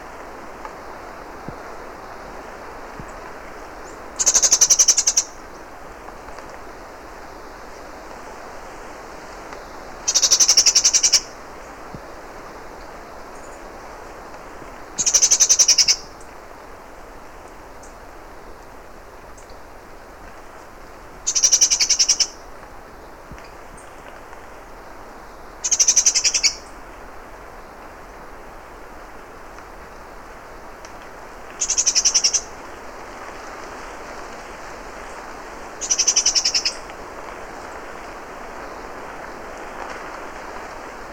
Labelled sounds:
Caracas Tapaculo (Scytalopus caracae)
- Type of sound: call
- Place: Colonia Tovar area, Aragua, Venezuela
- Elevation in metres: 1800
- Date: 1997-07-19 09:00
- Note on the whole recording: ID certainty 100%. (Archiv. tape 61 side A track 30 seq. B)